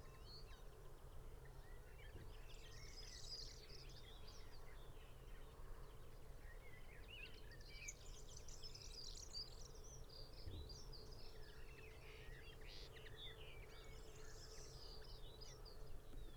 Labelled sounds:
Corn Bunting (Emberiza calandra)
- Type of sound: song